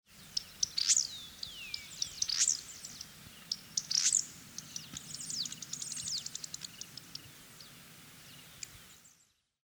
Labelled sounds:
Short-tailed Field Tyrant (Muscigralla brevicauda)
- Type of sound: song
- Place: Lomas de Lachay, Lima, Peru
- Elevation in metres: 360
- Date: 2008-07-04 11:35
- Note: Song given in display flight